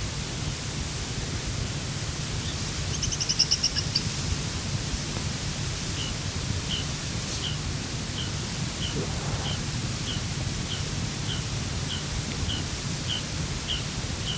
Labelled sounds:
Vilcabamba Tapaculo (Scytalopus urubambae)